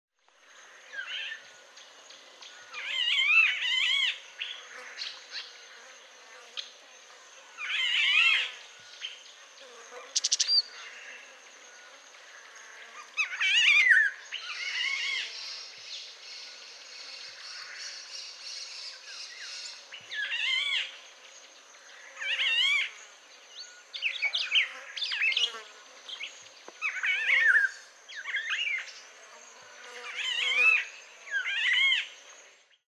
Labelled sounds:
African Golden Oriole (Oriolus auratus)
- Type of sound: call
- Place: Mutulanganga area, Southern province, Zambia
- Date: 2017-12-05 08:00